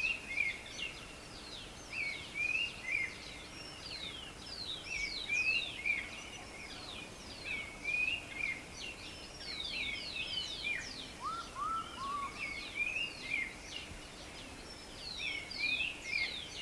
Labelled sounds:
Great Thrush (Turdus fuscater)